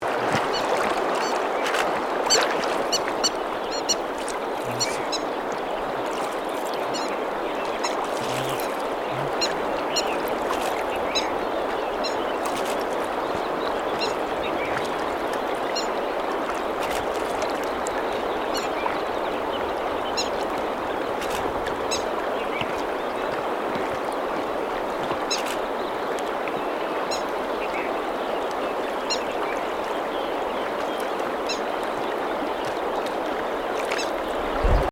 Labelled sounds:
River Lapwing (Vanellus duvaucelii)
- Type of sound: song
- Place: Nameri National Park, Assam, India
- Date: 2009-02-08
- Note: Flying away across Bhorelliriver